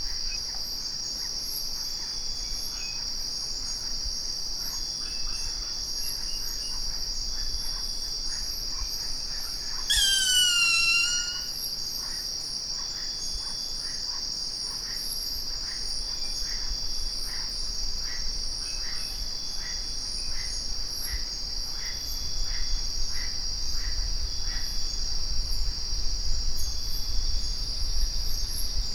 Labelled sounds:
Fearful Owl (Asio solomonensis)